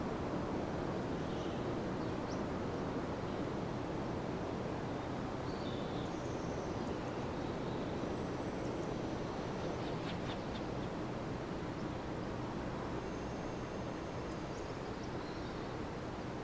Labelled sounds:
Meadow Pipit (Anthus pratensis)
- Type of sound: flight call
- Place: Great Britain (near Wallington), Greater London, England, United Kingdom
- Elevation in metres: 80
- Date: 2020-09-22 07:22
- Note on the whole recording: Slightly modified using HP Filter only. Recorded early morning in the autumn using Tascam DR-05x recorder and a Depusheng Shotgun Microphone from my suburban, South London garden. Migrating autumn flock